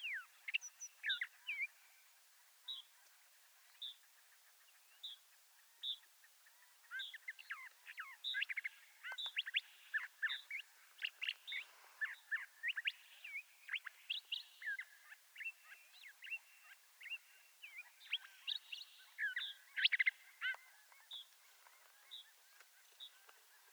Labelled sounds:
Curve-billed Thrasher (Toxostoma curvirostre)